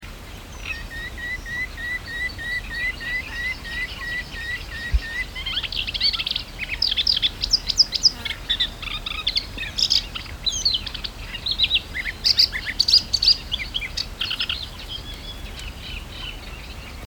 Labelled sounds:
Moustached Warbler (Acrocephalus melanopogon)
- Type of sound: song
- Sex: male
- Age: adult
- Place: Heorhiivka, Velykonovosilkivs'kyi district, Donets'ka oblast, Ukraine
- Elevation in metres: 120
- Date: 2021-06-23 14:00